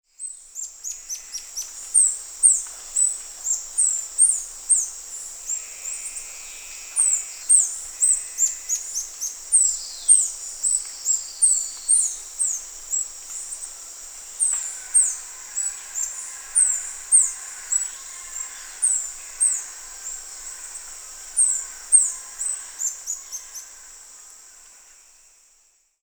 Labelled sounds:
Reddish Hermit (Phaethornis ruber)
- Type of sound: canto
- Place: Tabajara - Igarapé do Marmelo - MD do Machado, Brazil
- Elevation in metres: 100
- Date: 2018-07-04 10:30